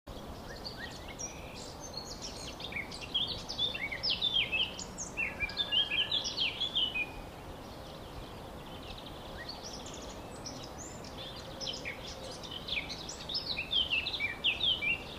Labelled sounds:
Eurasian Blackcap (Sylvia atricapilla)
- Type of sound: song
- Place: parque del alamillo, sevilla, andalucía, Spain
- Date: 2015-05-20